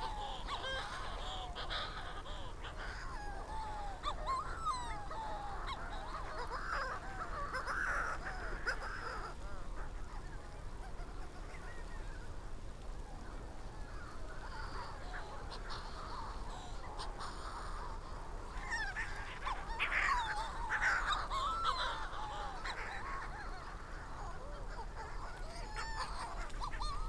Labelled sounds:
Manx Shearwater (Puffinus puffinus)
- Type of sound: call